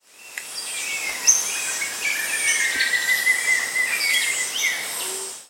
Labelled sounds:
Greyish Mourner (Rhytipterna simplex)
- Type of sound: song
- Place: Km 19, road D6, Roura, French Guiana
- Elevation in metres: 220
- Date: 2019-08-22 14:00